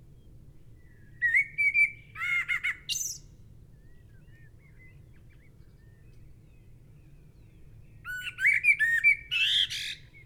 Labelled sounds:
Common Blackbird (Turdus merula)
- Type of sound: song